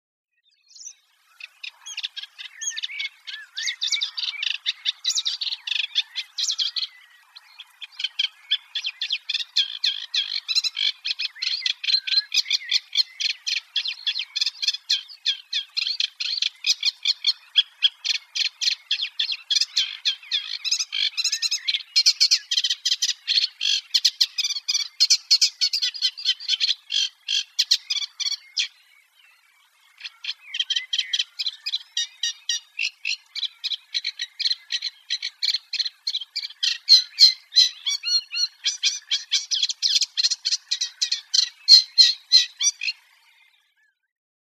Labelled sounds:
Eurasian Reed Warbler (Acrocephalus scirpaceus)
- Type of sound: song
- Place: Laarne, East Flanders, Flemish Region, Belgium
- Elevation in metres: 10
- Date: 2007-05-16 15:00
- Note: Locatie: Kalkense Meersen, molenmeers rietboorden en sloten in hooiland